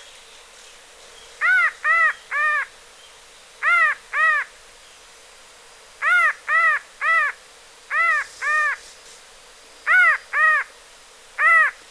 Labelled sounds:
Planalto Slaty Antshrike (Thamnophilus pelzelni)